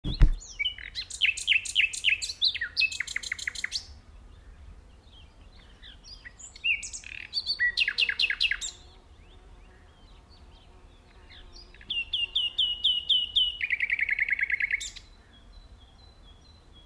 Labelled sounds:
Common Nightingale (Luscinia megarhynchos)
- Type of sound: song
- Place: Eğirdir, Eğirdir, Isparta, Turkey
- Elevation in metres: 900
- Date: 2018-04-14 09:30